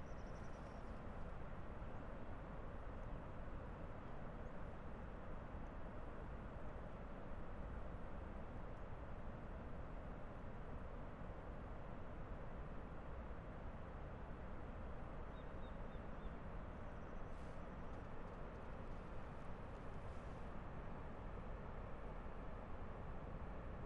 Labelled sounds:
Andean Swift (Aeronautes andecolus)
- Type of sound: call